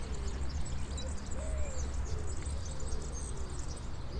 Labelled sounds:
European Serin (Serinus serinus)
- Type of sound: song
- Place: Baix Camp (near Cambrils), Tarragona, Catalunya, Spain
- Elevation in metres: 20
- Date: 2020-06-20 10:30